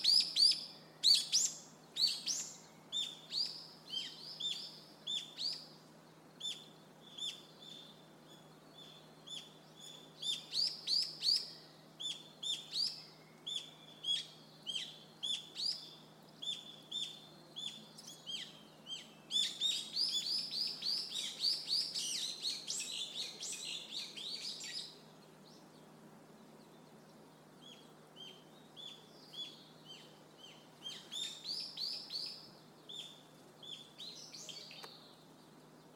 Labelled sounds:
Brown-eared Bulbul (Hypsipetes amaurotis)